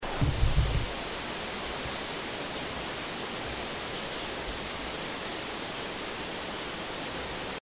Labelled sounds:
White-capped Redstart (Phoenicurus leucocephalus)
- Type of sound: call
- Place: Sattal, Uttarakhand, India
- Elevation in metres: 1300
- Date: 2011-03-01